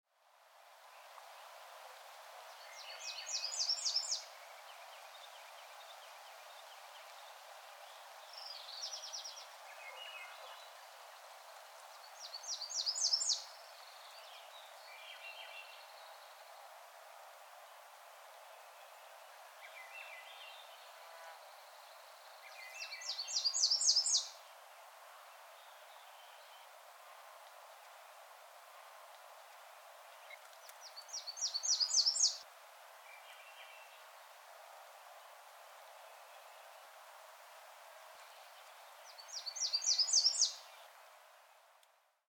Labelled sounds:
American Redstart (Setophaga ruticilla)
- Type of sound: song
- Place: Valemount (general), British Columbia, Canada
- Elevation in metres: 800
- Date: 2014-06-10 19:00